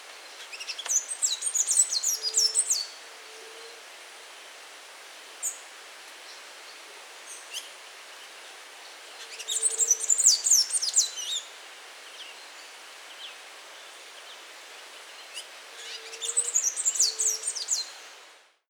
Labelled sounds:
Palm Tanager (Thraupis palmarum)
- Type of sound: song
- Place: Rio Claro reserve, San Francisco, Antioquia, Colombia
- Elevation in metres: 320
- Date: 2018-07-10 09:00